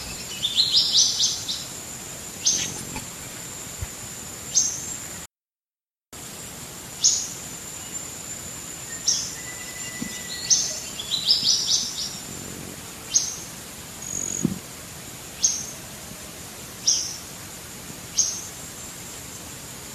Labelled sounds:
Plain Xenops (Xenops minutus)
- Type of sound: call, song
- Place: camp Aya, Trinité Nature Reserve, French Guiana
- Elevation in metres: 150
- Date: 2015-11-08 07:30